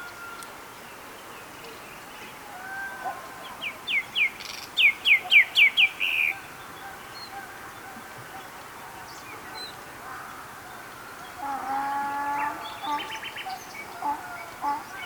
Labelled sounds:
Common Nightingale (Luscinia megarhynchos)